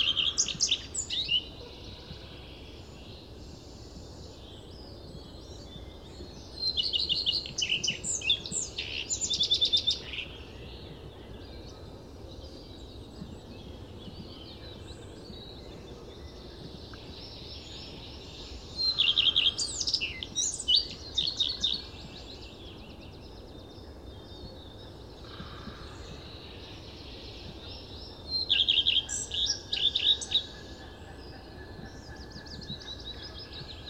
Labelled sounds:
Common Redstart (Phoenicurus phoenicurus)
- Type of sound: song